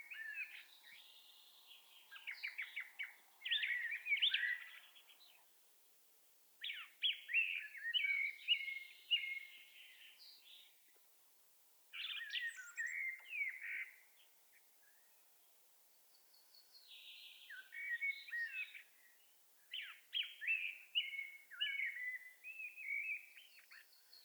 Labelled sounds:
Common Blackbird (Turdus merula)
- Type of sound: song